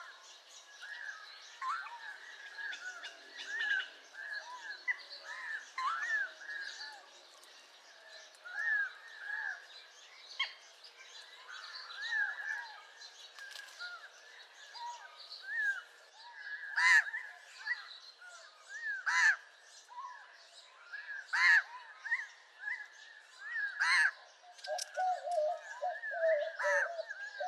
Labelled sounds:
Sinaloa Crow (Corvus sinaloae)
- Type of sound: call